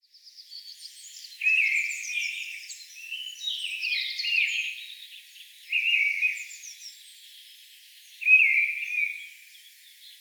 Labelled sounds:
Mistle Thrush (Turdus viscivorus)
- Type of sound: song
- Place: Riesewohld, Dithmarschen, Schleswig-Holstein, Germany
- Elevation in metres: 37
- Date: 2007-04-20